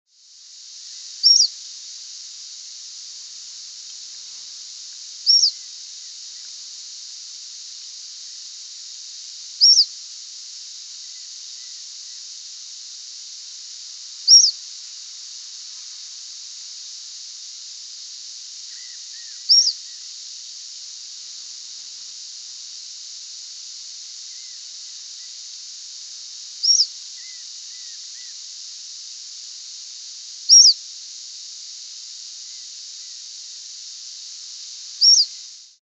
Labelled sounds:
Southern Scrub Flycatcher (Sublegatus modestus)
- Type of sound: song
- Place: Laguna Capitan, Hayes, Paraguay
- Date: 2002-09-26